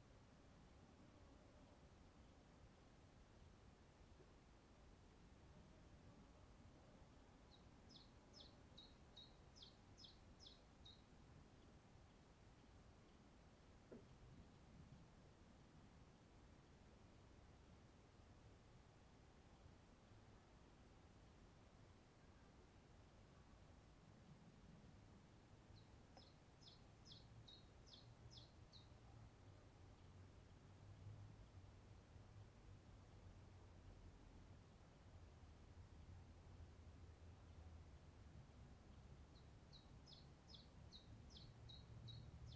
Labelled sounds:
Common Chiffchaff (Phylloscopus collybita)